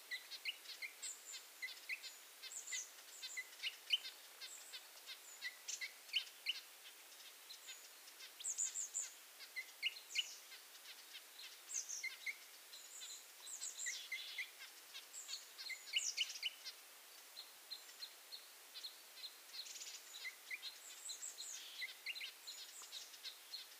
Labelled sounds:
Red Crossbill (Loxia curvirostra)